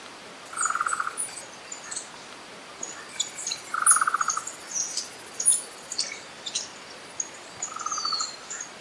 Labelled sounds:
Surucua Trogon (Trogon surrucura)
- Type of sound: call
- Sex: male
- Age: adult
- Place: Estrada Ribeirão do Tigre, Rio dos Cedros, Santa Catarina, Brazil
- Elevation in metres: 650
- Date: 2022-05-14 7:53